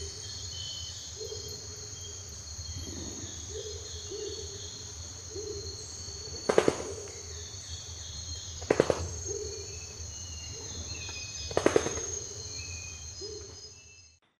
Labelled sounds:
Long-wattled Umbrellabird (Cephalopterus penduliger)